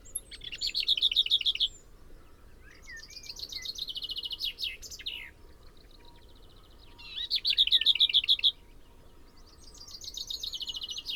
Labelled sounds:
Lesser Whitethroat (Curruca curruca)
- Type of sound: song